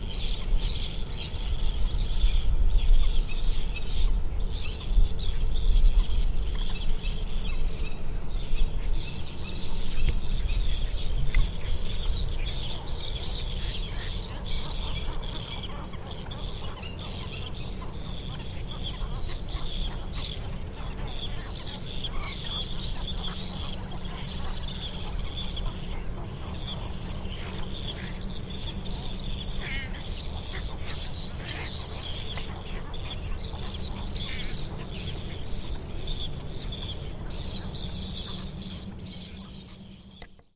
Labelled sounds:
Whiskered Tern (Chlidonias hybrida)
- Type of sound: flight call